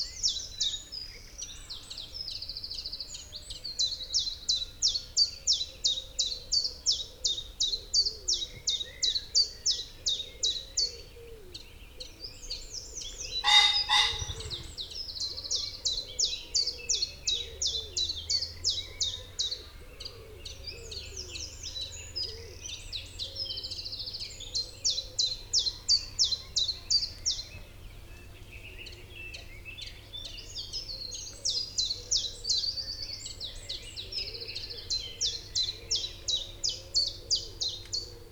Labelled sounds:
Common Chiffchaff (Phylloscopus collybita)
- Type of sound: song